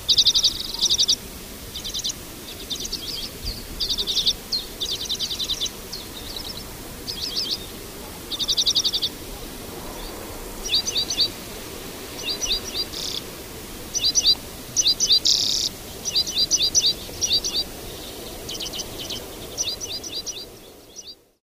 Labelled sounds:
Lesser Redpoll (Acanthis cabaret)